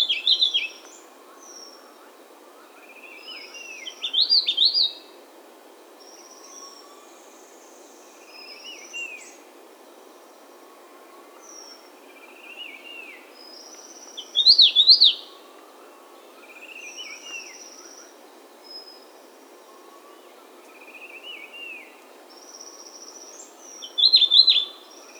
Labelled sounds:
Whistler's Warbler (Phylloscopus whistleri)
- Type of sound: song